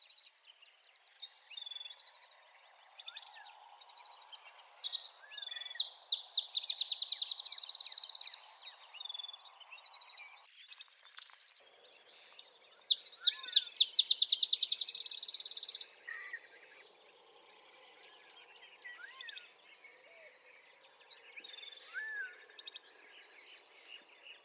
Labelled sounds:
Botteri's Sparrow (Peucaea botterii)
- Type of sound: song